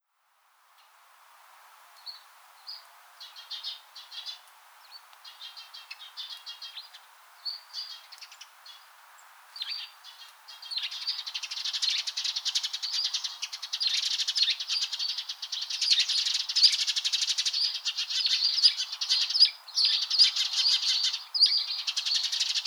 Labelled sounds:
Eurasian Tree Sparrow (Passer montanus)
- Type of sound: call
- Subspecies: montanus
- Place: Järveküla, Tarvastu Parish, Viljandi County, Estonia
- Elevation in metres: 50
- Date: 2020-12-31 13:30
- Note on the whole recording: Various calls from a flock. Che-che, rattle, slie etc. HPF NR